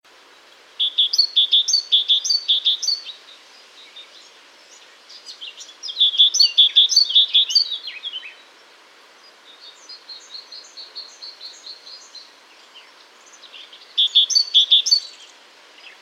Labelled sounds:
Great Tit (Parus major)
- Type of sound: song
- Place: Geel, Antwerpen, Vlaanderen, Belgium
- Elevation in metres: 20
- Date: 2020-04-27 15:40